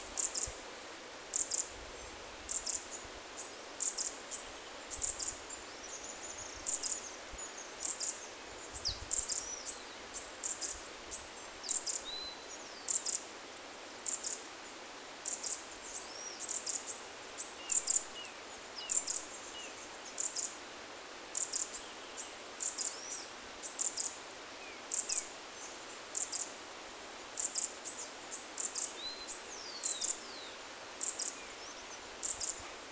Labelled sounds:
Lesser Violetear (Colibri cyanotus)
- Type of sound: song
- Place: Moravia (Aranzazu, Caldas), Colombia
- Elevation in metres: 2800
- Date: 2024-03-01 11:47
- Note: vocalizando en árbol en potrero con árboles y arbustos dispersos, aledaño cañada arbolada